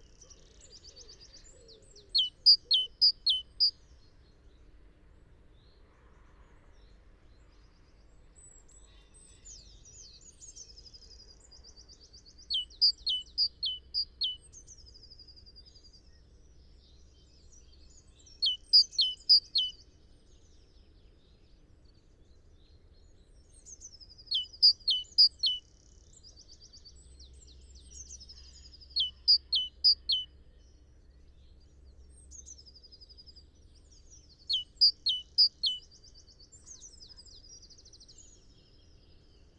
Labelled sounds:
Great Tit (Parus major)
- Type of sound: song